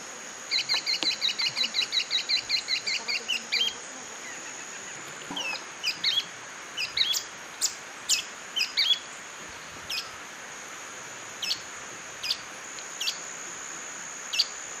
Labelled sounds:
Sooty-fronted Spinetail (Synallaxis frontalis)
- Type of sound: call, song
- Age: adult
- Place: Monte Alegre, Comunidade Tinguizal Kalunga, Goiás, Brazil
- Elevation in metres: 460
- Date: 2023-04-12 8:21
- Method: in the hand